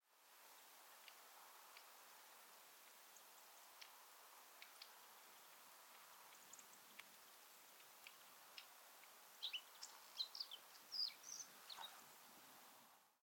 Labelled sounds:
Bluethroat (Luscinia svecica)
- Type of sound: call, subsong
- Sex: male
- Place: Vila do Bispo (near Sagres), Vila do Bispo, Faro, Portugal
- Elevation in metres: 50
- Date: 2021-11-02 16:00